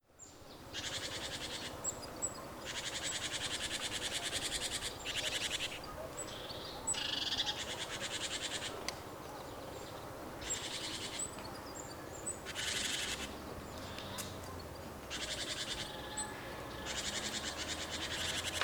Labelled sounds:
Great Tit (Parus major)
- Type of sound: alarm call
- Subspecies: excelsus
- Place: Centre de Camping, Ain Soltane, Ghardimaou, Gouvernorat de Jendouba, Tunisia
- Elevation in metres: 750
- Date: 2015-11-13 07:55
- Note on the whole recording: A small group feeding on the forest ground